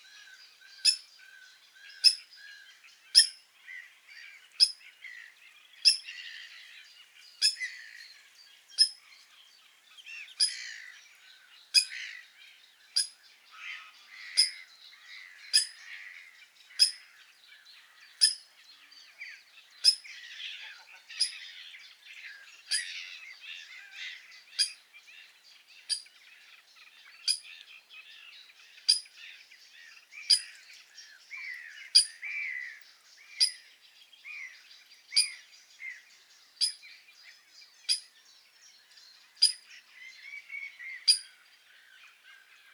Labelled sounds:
Eurasian Coot (Fulica atra)
- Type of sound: alarm call